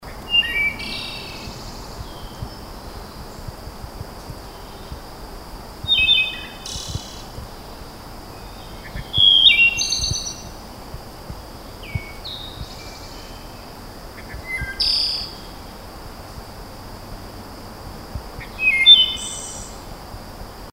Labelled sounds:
Wood Thrush (Hylocichla mustelina)
- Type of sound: call, song
- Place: Wood Thrush Ridge, Greenback, Tennessee, United States
- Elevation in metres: 200
- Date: 2009-06-05